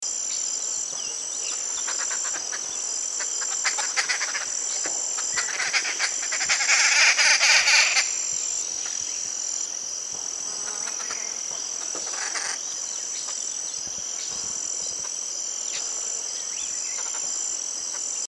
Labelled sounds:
Arrow-marked Babbler (Turdoides jardineii)
- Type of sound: call
- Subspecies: kirkii
- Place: Dzalamyama - s of lodge nr dambo, Central Region, Malawi
- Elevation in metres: 1200
- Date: 2015-12-12 08:35